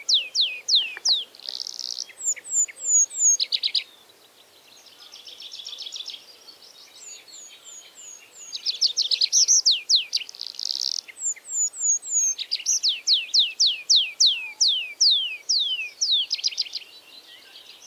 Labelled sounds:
Tree Pipit (Anthus trivialis)
- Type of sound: song
- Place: Kalmthout, Antwerpen, Vlaanderen, Belgium
- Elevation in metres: 20
- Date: 2020-04-11 00:00